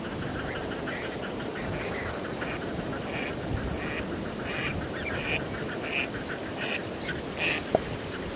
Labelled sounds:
Indian Spot-billed Duck (Anas poecilorhyncha)
- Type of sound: call
- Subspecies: poecilorhyncha
- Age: adult
- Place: Bhose, Pune, Maharashtra, India
- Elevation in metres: 600
- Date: 2011-08-03 18:30